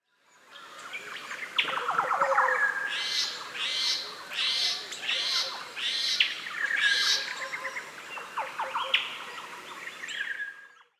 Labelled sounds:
Leaden Flycatcher (Myiagra rubecula)
- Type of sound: call
- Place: Mango Lagoon, Oyala-Thumotang NP, Queensland, Australia
- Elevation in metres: 80
- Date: 2018-08-30 09:30